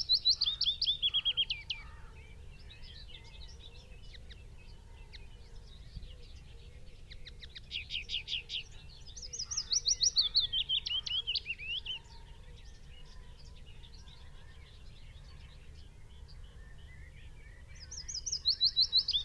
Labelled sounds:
Willow Warbler (Phylloscopus trochilus)
- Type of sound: song